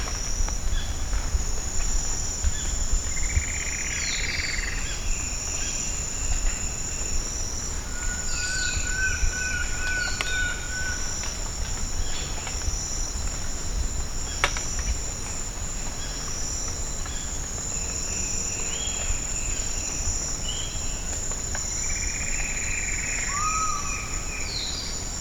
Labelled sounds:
Spot-backed Antwren (Herpsilochmus dorsimaculatus)
- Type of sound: song
- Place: Silves, Amazonas, Brazil
- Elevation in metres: 40
- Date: 2016-07-03 08:00